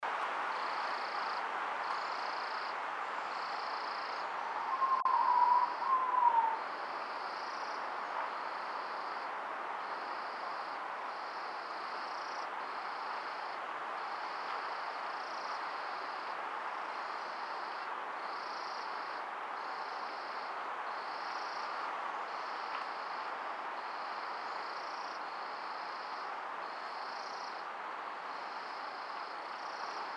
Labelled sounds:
Philippine Pitta (Erythropitta erythrogaster)
- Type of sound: song
- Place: Park HQ lower area, Samar Island NP, Eastern Visayas, Philippines
- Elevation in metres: 190
- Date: 2020-02-17 15:11